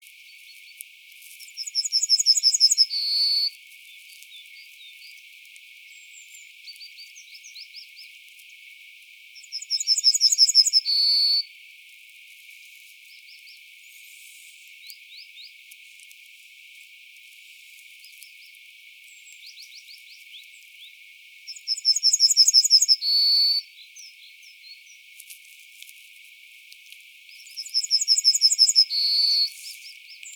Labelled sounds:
Yellowhammer (Emberiza citrinella)
- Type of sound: song
- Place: Cheboksary, gorod Cheboksary, Республика Чувашская - Чувашия, Russian Federation
- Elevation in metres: 190
- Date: 2014-04-16 09:30